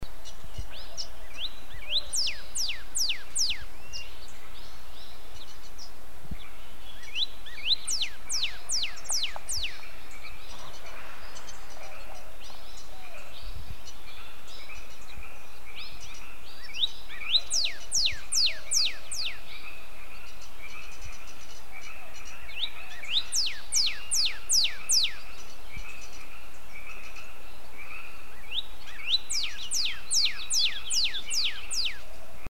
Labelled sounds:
Northern Cardinal (Cardinalis cardinalis)
- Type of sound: song
- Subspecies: igneus
- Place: Comondu, Baja Sur, Mexico
- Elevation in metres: 200
- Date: 2007-03-17 07:30